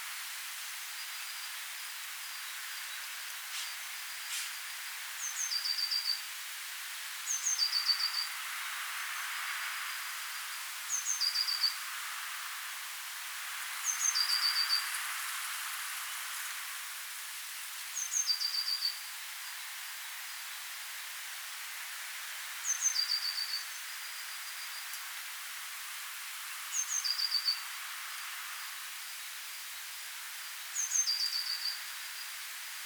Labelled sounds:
Eurasian Blue Tit (Cyanistes caeruleus)
- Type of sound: song